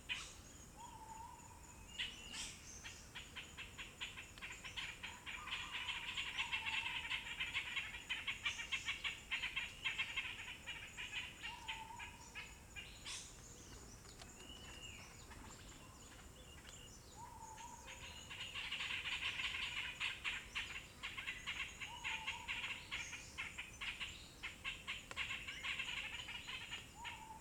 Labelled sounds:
Puff-throated Bulbul (Alophoixus pallidus)
- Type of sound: call